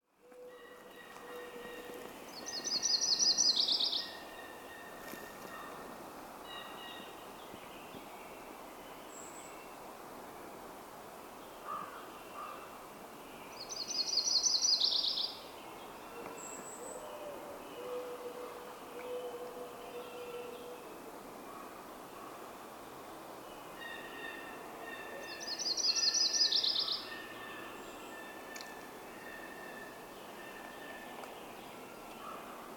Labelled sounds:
Myrtle Warbler (Setophaga coronata)
- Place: Dromore Trails, South Connector, Canada
- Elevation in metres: 20
- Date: 2021-04-30 07:14